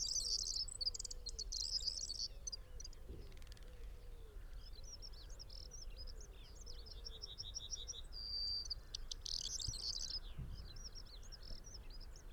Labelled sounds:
Corn Bunting (Emberiza calandra)
- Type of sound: song